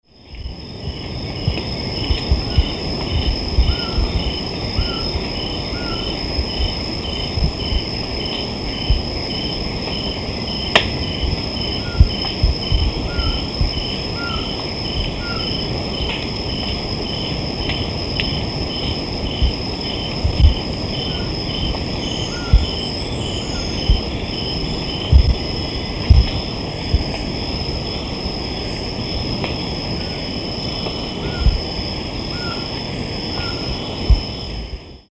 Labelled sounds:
Masked Trogon (Trogon personatus)
- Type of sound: song
- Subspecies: personatus
- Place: Morona-Santiago: w-slope Cord. de Cutucú, Ecuador
- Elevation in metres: 1785
- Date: 2002-08-17 16:15